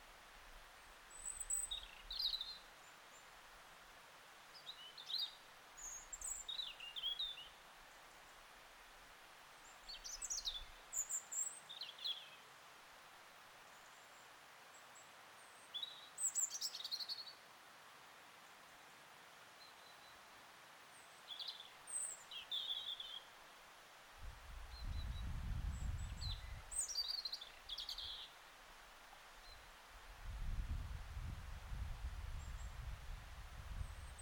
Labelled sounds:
European Robin (Erithacus rubecula)
- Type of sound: song